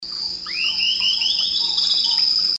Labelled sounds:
Slaty Becard (Pachyramphus spodiurus)
- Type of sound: song
- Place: El Tutumo, Peru
- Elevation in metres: 350
- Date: 2009-05-19 10:00